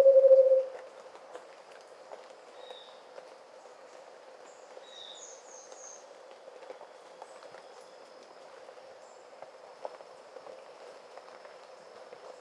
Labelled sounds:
Scaled Antpitta (Grallaria guatimalensis)
- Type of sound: song